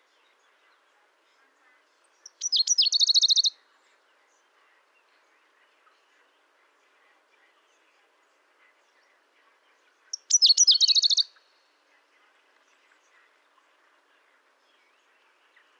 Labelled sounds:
Yellow-streaked Warbler (Phylloscopus armandii)
- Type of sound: song